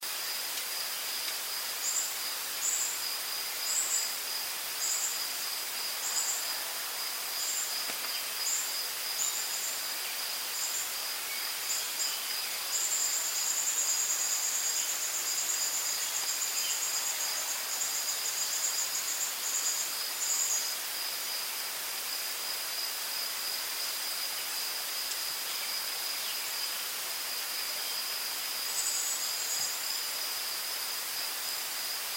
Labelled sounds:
Northern Cardinal (Cardinalis cardinalis)
- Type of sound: begging call
- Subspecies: cardinalis
- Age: juvenile
- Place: Jane E. Lytle Arboretum (Croton Arboretum), Croton, New York, United States
- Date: 2015-06-13 07:30